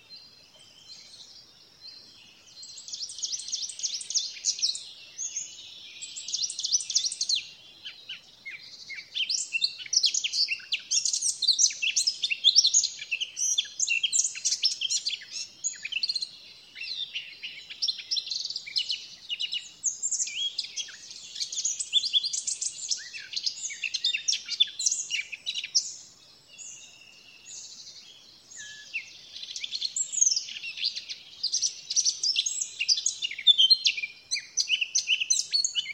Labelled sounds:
Eurasian Blackcap (Sylvia atricapilla)